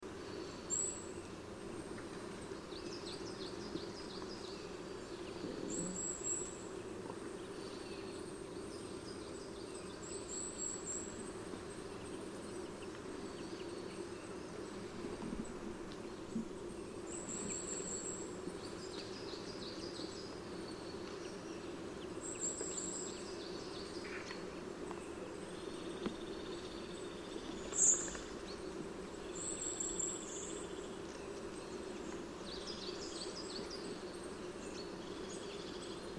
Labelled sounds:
Common Firecrest (Regulus ignicapilla)
- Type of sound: call
- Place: Brénod, Ain, Auvergne-Rhône-Alpes, France
- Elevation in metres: 1000
- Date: 2018-10-13 09:30